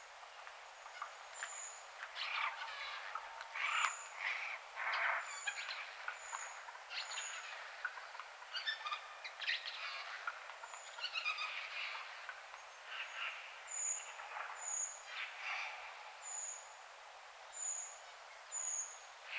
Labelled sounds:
Eurasian Jay (Garrulus glandarius)